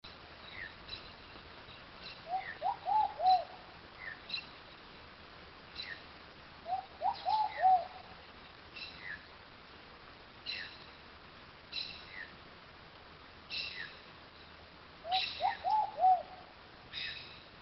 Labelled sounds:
Ruddy Pigeon (Patagioenas subvinacea)
- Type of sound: song
- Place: Inambari (near Los Hormigas), Tambopata, Madre de Dios, Peru
- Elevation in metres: 260
- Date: 2019-11-23 10:00